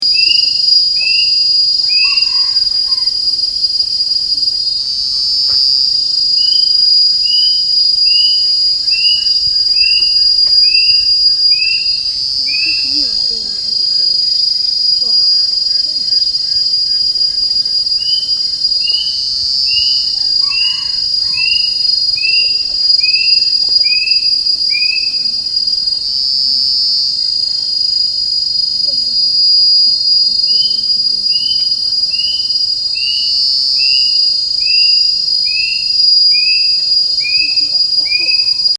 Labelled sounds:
Rusty-breasted Cuckoo (Cacomantis sepulcralis)
- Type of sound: song
- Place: Pulau Ubin, Singapore
- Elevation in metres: 0
- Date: 2017-04-01 10:39